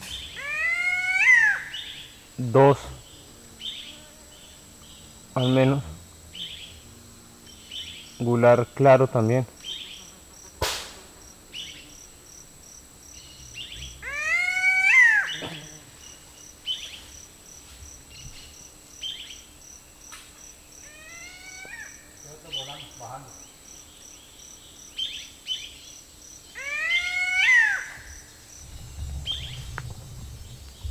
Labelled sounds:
Grey-headed Kite (Leptodon cayanensis)
- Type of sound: song